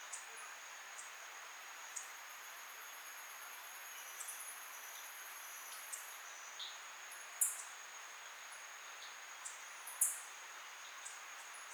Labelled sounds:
Orange-billed Sparrow (Arremon aurantiirostris)